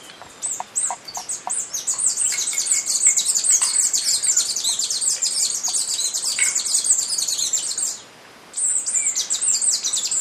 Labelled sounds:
Burnished-buff Tanager (Stilpnia cayana)
- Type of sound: song
- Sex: male
- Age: adult
- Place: Santa Rita do Novo Destino, Goiás, Chácara Jayrson, Brazil
- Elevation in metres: 500
- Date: 2022-07-30 12:48